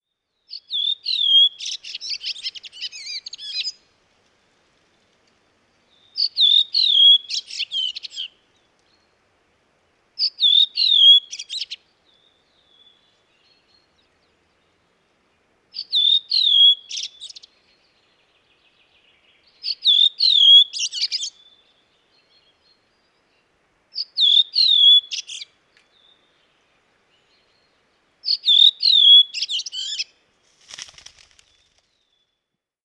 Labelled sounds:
Redwing (Turdus iliacus)
- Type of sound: song
- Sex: male
- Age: adult
- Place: Lövberget, Falun, Falun Municipality, Dalarnas län, Sweden
- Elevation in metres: 160
- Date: 2020-04-20 08:00